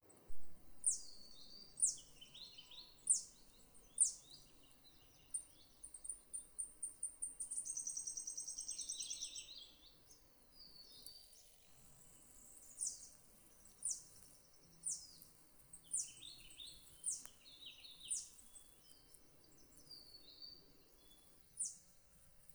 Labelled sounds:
Gansu Leaf Warbler (Phylloscopus kansuensis)
- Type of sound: call, song
- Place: Hubei, China
- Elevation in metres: 2600
- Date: 2023-05-13 12:03